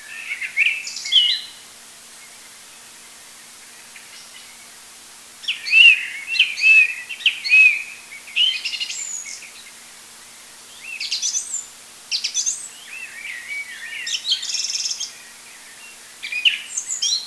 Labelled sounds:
Song Thrush (Turdus philomelos)
- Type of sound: song